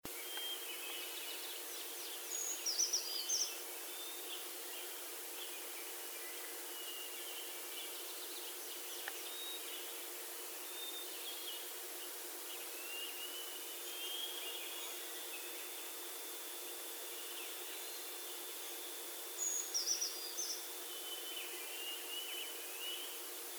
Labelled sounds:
Brown Creeper (Certhia americana)
- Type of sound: song
- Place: Pinery Canyon, Chiricahua Mountains, Cochise County, Arizona, United States
- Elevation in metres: 1500
- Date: 1990-07-09
- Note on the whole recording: Several songs (probably natural) from a bird in pine-dominated forest at higher elevations in Chiricahua Mts. Last song loudest